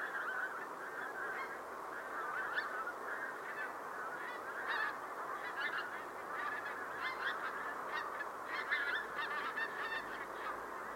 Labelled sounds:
Pink-footed Goose (Anser brachyrhynchus)
- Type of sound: nocturnal flight call